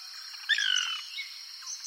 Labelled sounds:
White Woodpecker (Melanerpes candidus)
- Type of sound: call
- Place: Lomas de Arena, Santa Cruz, Bolivia
- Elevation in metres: 420
- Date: 2015-05-01 07:30